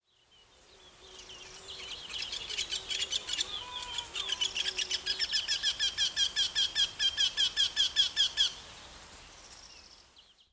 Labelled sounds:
Eurasian Wryneck (Jynx torquilla)
- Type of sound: song
- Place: Serra de Tramuntana (near Orient), Illes Balears, Illes Balears, Spain
- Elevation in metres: 460
- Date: 2022-06-25 21:30